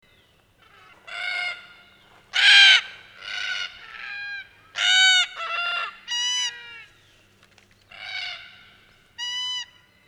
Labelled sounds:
Red-tailed Black Cockatoo (Calyptorhynchus banksii)
- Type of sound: call
- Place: Hurricane Road, Queensland, Australia
- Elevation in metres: 340
- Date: 2015-12-29 10:40